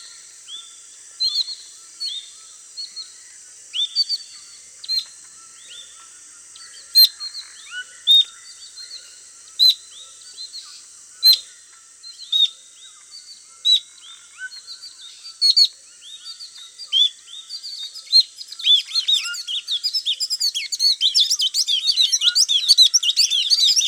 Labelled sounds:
Red-billed Pied Tanager (Lamprospiza melanoleuca)